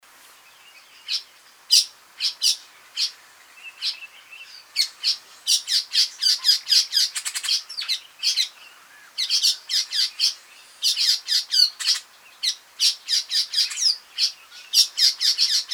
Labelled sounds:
Rüppell's Weaver (Ploceus galbula)
- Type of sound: call, song
- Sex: male
- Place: King Abdullah University Of Science And Technology, Rabigh, Makkah Province, Saudi Arabia
- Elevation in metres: 0
- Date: 2021-12-17 07:52